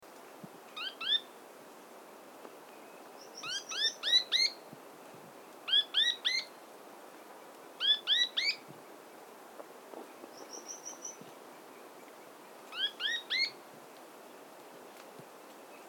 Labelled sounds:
Rufous Spinetail (Synallaxis unirufa)
- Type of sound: call
- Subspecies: ochrogaster
- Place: Apalla-Andamarca Road, Junin, Peru
- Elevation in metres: 3200
- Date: 2013-10-04 15:21
- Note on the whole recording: Highpass 250Hz, volume up